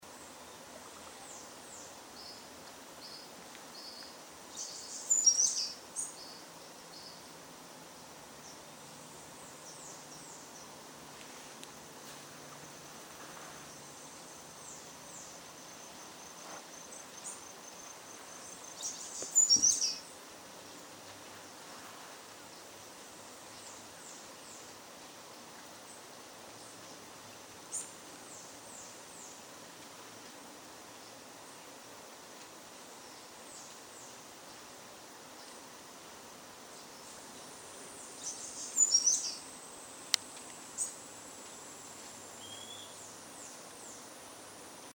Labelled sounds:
Dull-colored Grassquit (Asemospiza obscura)
- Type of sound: song
- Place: Pava Negra Nature Reserve - Florencia, Caquetá., Colombia
- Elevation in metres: 1400
- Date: 2021-10-30 09:00